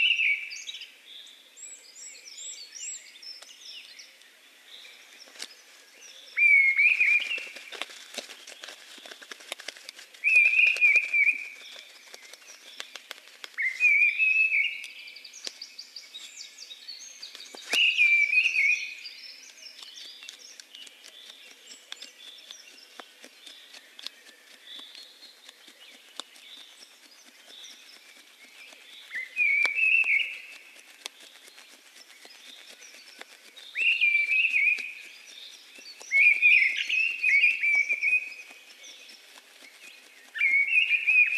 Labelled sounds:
Mistle Thrush (Turdus viscivorus)
- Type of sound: song